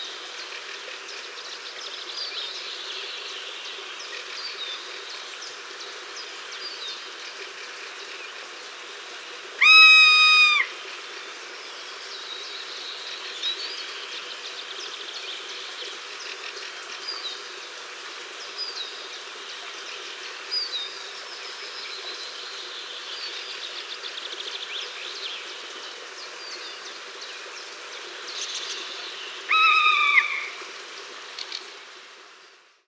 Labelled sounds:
Rough-legged Buzzard (Buteo lagopus)